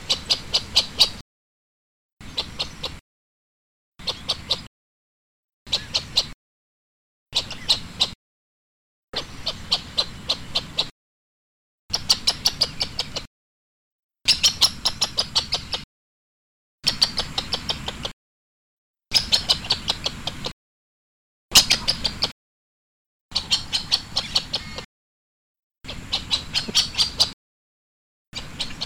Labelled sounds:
Northern Jacana (Jacana spinosa)
- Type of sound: call
- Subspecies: spinosa
- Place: Palo Grande, Alanje, Provincia de Chiriquí, Panama
- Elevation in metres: 0
- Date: 2018-07-10 08:44
- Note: Fourteen cuts of an individual female. Responded to playback along with a male, sexed by differences in size and shape. Shallow creek running through a cattle pasture